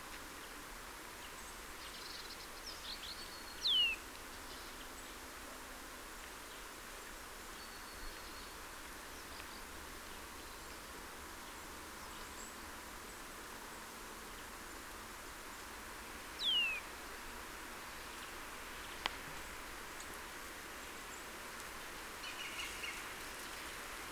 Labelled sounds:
Eurasian Nuthatch (Sitta europaea)
- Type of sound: song